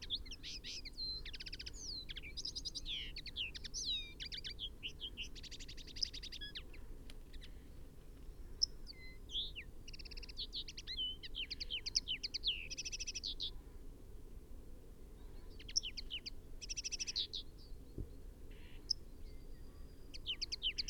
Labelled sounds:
Common Linnet (Linaria cannabina)
- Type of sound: song